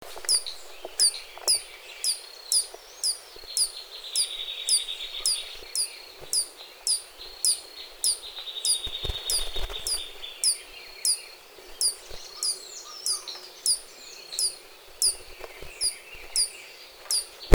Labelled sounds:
Versicolored Emerald (Chrysuronia versicolor)
- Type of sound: song
- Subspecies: versicolor
- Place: São Miguel Arcanjo, São Paulo, Brazil
- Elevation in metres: 800
- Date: 2014-10-17 07:00
- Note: FCF01330 - Fonoteca Casa da Floresta